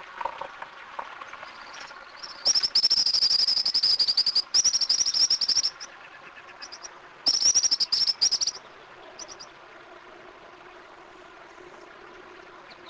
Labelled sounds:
Tropical Kingbird (Tyrannus melancholicus)
- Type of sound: song